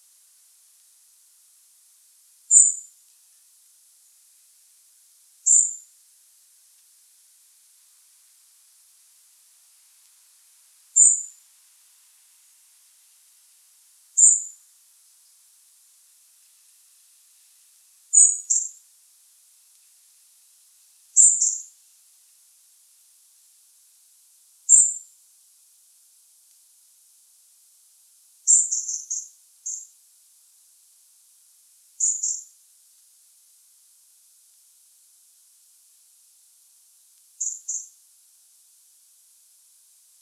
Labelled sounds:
European Robin (Erithacus rubecula)
- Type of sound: call